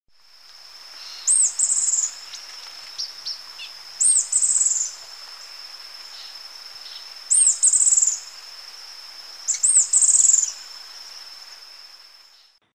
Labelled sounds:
Ashy-headed Tyrannulet (Phyllomyias cinereiceps)
- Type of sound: song
- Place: Pichincha: Mindo area, Ecuador
- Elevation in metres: 1300